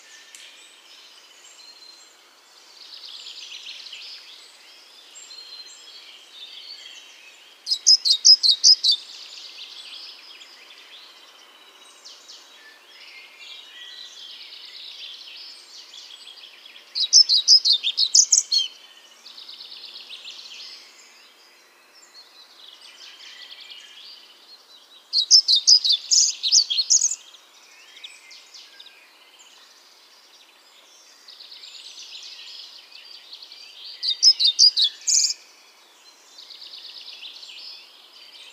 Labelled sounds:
European Pied Flycatcher (Ficedula hypoleuca)
- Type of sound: song